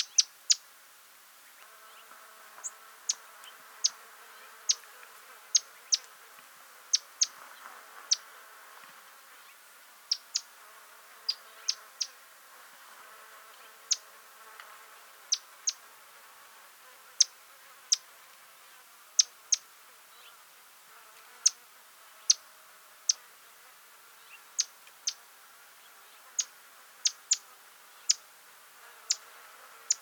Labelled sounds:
Verdin (Auriparus flaviceps)
- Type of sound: call